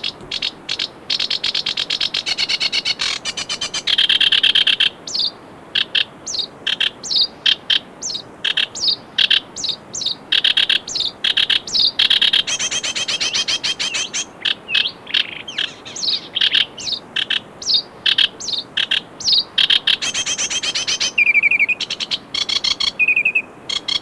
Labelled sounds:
Marsh Warbler (Acrocephalus palustris)
- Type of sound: song